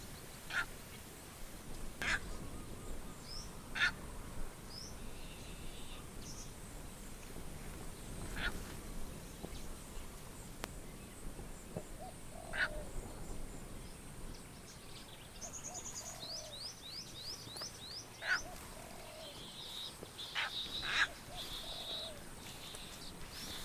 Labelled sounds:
Little Egret (Egretta garzetta)